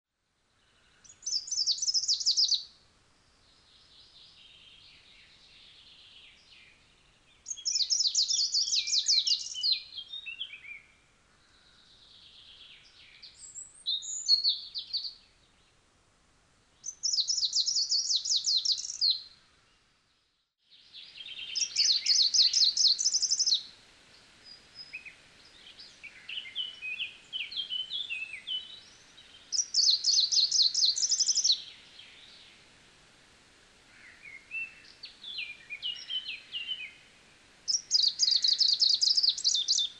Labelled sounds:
Greenish Warbler (Phylloscopus trochiloides)
- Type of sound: song
- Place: Örskär, Uppland, Sweden
- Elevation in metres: 50
- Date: 2012-06-16 07:20
- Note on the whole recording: Same bird on XC108557 - XC108559. Three fragments on this recording